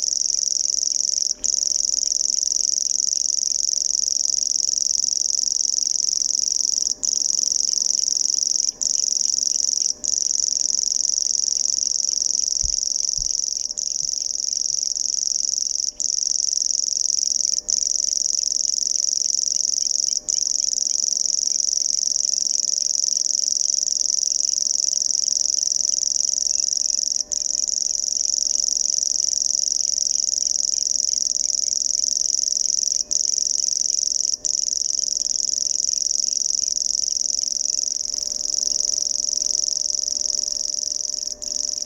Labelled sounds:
Common Grasshopper Warbler (Locustella naevia)
- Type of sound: song